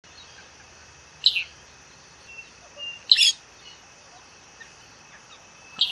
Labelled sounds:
Black-backed Water Tyrant (Fluvicola albiventer)
- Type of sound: song
- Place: Piscicultura - Goiânia, Goiânia, Goiás, Brazil
- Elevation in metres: 700
- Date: 2017-10-11 17:50